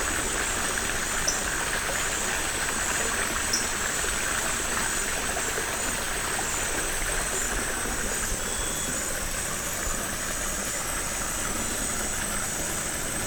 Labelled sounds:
Buff-rumped Warbler (Myiothlypis fulvicauda)